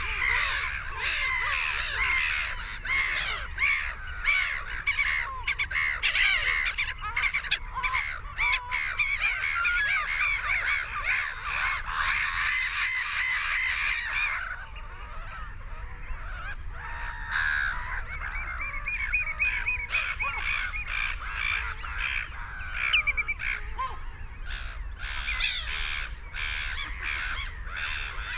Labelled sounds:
Black-headed Gull (Chroicocephalus ridibundus)